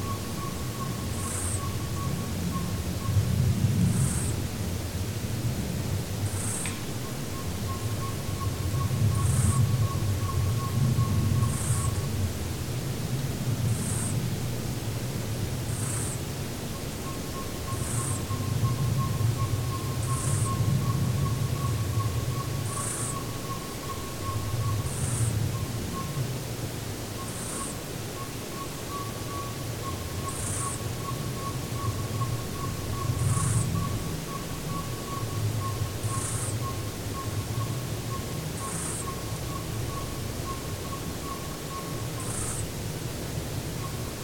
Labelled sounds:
Northern Saw-whet Owl (Aegolius acadicus)